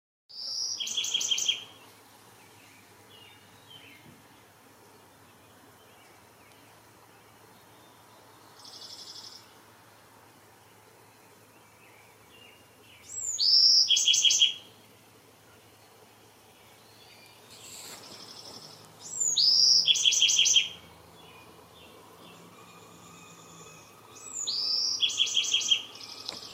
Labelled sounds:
Bewick's Wren (Thryomanes bewickii)
- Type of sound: song
- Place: Vancouver Island (near Victoria), Capital, British Columbia, Canada
- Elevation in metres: 30
- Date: 2021-05-10 06:00